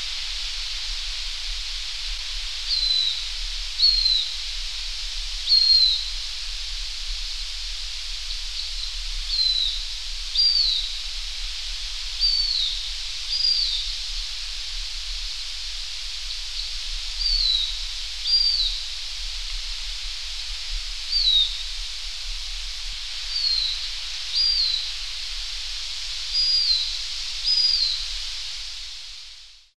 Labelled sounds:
Chilean Hawk (Accipiter chilensis)
- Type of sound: song